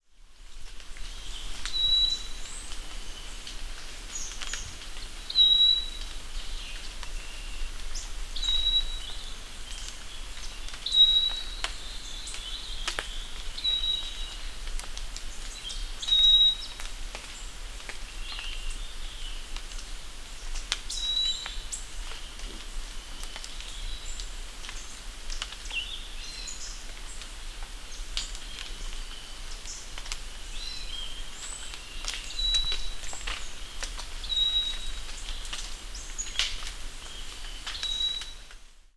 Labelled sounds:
Chestnut-breasted Chlorophonia (Chlorophonia pyrrhophrys)
- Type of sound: song
- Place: Napo: 'Cabañas San Isidro', 1-2 km SW Cosanga, Ecuador
- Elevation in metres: 2100
- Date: 2024-03-10 10:51